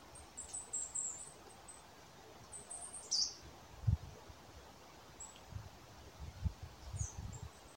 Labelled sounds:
Coal Tit (Periparus ater)
- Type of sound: call
- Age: adult
- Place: Kupina, Velika Kopanica, Općina Oprisavci, Brod-Posavina County, Croatia
- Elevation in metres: 80
- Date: 2021-10-23 14:00
- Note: cca. 6 birds foraging in decidious lowland forest; wintering; unusual at this altitude and this type of woodland